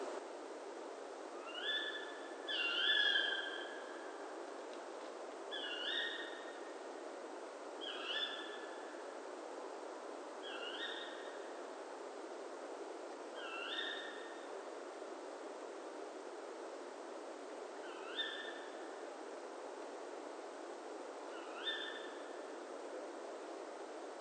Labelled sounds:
Tawny Owl (Strix aluco)
- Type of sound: call
- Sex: female
- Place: Augsburg, Siebenbrunn-Süd north, Germany
- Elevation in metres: 500
- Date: 2016-09-13 00:30